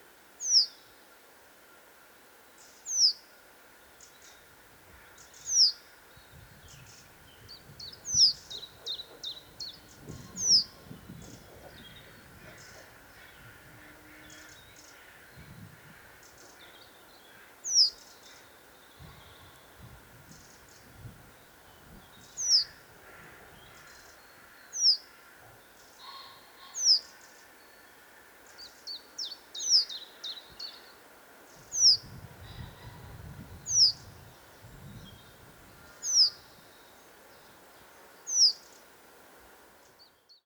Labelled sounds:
Common Reed Bunting (Emberiza schoeniclus)
- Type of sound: call